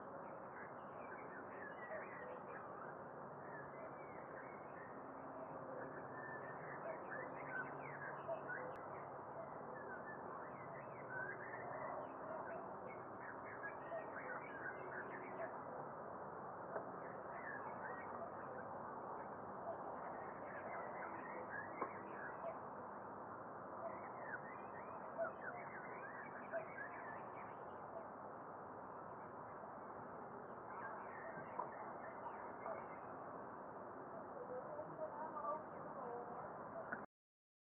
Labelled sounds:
Common Cuckoo (Cuculus canorus)
- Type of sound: call, song
- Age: adult
- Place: Lauwersoog, Het Hogeland, Groningen, Netherlands
- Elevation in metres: 0
- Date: 2021-06-02 21:00